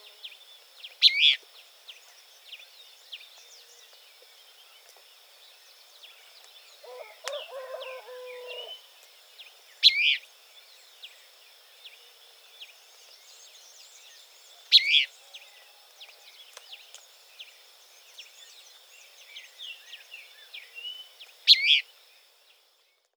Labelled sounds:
Lesser Elaenia (Elaenia chiriquensis)
- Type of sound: dawn song